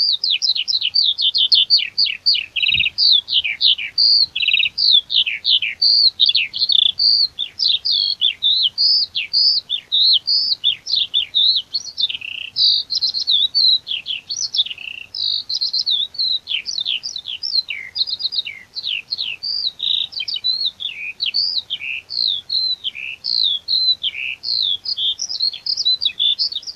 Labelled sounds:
Eurasian Skylark (Alauda arvensis)
- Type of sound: song